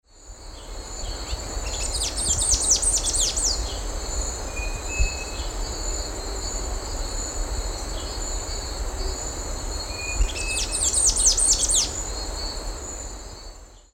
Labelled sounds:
Palm Tanager (Thraupis palmarum)
- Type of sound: song
- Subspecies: violilavata
- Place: Esmeraldas: Playa de Oro, village and vicinity, Río Santiago, Ecuador
- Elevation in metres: 60